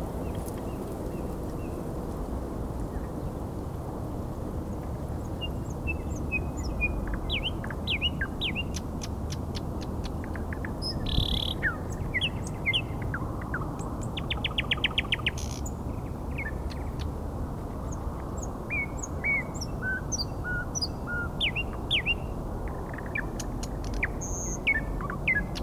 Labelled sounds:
Thrush Nightingale (Luscinia luscinia)
- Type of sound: song